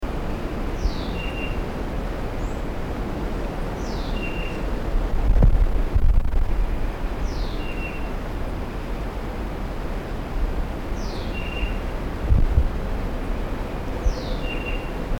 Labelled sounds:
White-breasted Wood Wren (Henicorhina leucosticta)
- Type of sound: short song
- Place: Bombuscaro, Podocarpus, Ecuador
- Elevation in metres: 1000
- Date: 2005-04-18 11:00